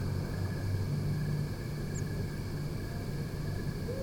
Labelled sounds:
Cape May Warbler (Setophaga tigrina)
- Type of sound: nocturnal flight call
- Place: Cavan-Monaghan (near Millbrook), Peterborough County, Ontario, Canada
- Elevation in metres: 240
- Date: 2021-08-15 00:30